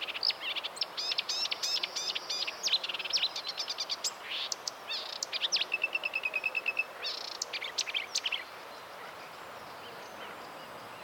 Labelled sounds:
Marsh Warbler (Acrocephalus palustris)
- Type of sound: song